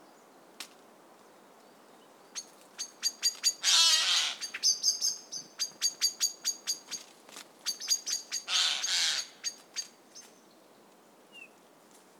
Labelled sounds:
Common Blackbird (Turdus merula)